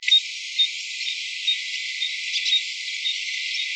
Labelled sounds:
Black Mannikin (Lonchura stygia)
- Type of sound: flight call
- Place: Kurik, Kabupaten Merauke, Papua, Indonesia
- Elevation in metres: 2
- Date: 2019-08-28 14:30
- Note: EDITING: Normalized. Also filtered out some background noise, including a motorcycle. HABITAT: Scrub adjacent a fallow rice field. PLUMAGE: Adult